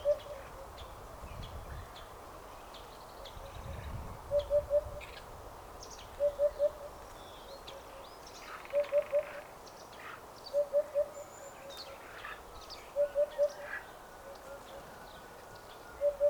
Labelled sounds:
Eurasian Hoopoe (Upupa epops)
- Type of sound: song